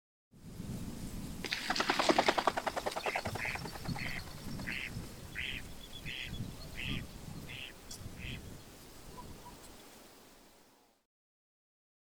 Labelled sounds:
Mallard (Anas platyrhynchos)
- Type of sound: flight call
- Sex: male
- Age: adult
- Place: Gmina Dzierzgowo, nidzicki, warmińsko-mazurskie, Poland
- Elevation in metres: 130
- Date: 2020-10-05 09:30